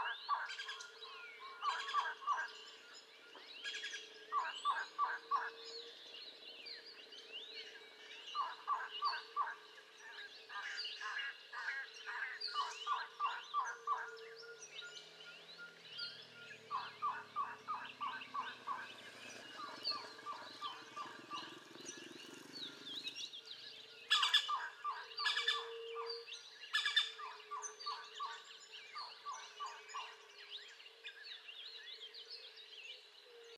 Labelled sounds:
Golden-cheeked Woodpecker (Melanerpes chrysogenys)